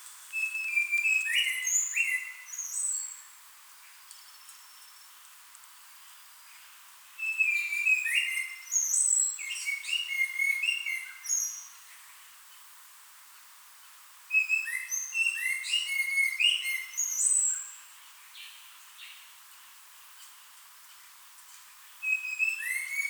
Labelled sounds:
Orange Ground Thrush (Geokichla gurneyi)
- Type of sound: song
- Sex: male
- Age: adult
- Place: Mount Kenya Forest (near Kimunye), Mount Kenya Forest, Kirinyaga County, Kenya
- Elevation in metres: 1900
- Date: 2022-04-17 08:30
- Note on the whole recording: intensively singing bird, same as in XC756858 and XC756859